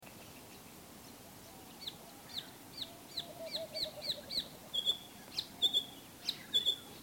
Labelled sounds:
White-throated Honeyeater (Melithreptus albogularis)
- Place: Tiwi, City of Darwin, Northern Territory, Australia
- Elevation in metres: 10
- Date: 2022-06-11 08:00
- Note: Several birds calling from small trees in the coastal reserve. a Red-headed Myzomela was present but i'm not sure if it was makng this call